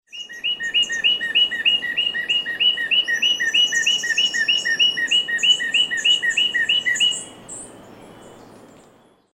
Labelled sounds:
Rufous Wren (Cinnycerthia unirufa)
- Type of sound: song
- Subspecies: unibrunnea
- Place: Napo: upper Cordillera de los Huacamayos, Ecuador
- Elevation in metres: 2200